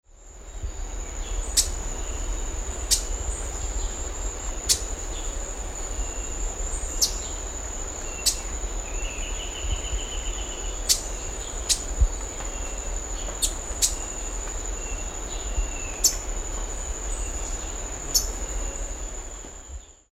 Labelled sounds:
Golden-hooded Tanager (Stilpnia larvata)
- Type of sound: alarm call
- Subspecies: fanny
- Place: Esmeraldas: Playa de Oro, village and vicinity, Río Santiago, Ecuador
- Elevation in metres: 60
- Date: 1997-04-14